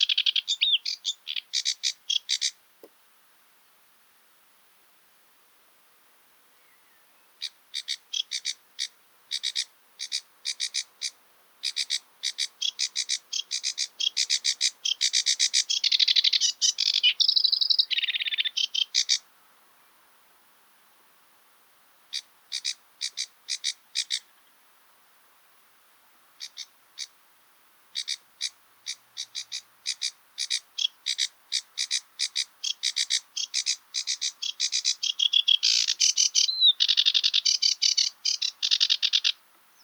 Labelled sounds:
Sedge Warbler (Acrocephalus schoenobaenus)
- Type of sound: song